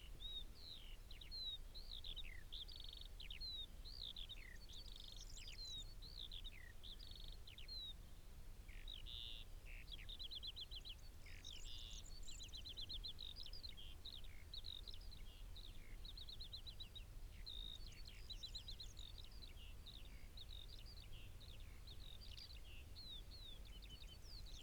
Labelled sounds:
Eurasian Skylark (Alauda arvensis)
- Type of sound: song